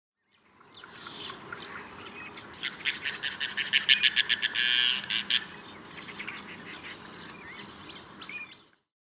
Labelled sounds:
Oriental Darter (Anhinga melanogaster)
- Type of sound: call
- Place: Keoladeo National Park, Bharatpur, Rajasthan, India
- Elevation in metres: 170
- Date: 2019-02-19 08:45